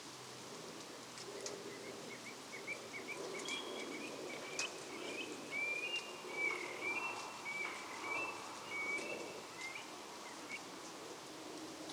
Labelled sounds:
Eurasian Stone-curlew (Burhinus oedicnemus)
- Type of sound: nocturnal flight call, song
- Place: Cours Vertes (near Raizeux), Yvelines, Île-de-France, France
- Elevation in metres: 130
- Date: 2023-04-13 22:00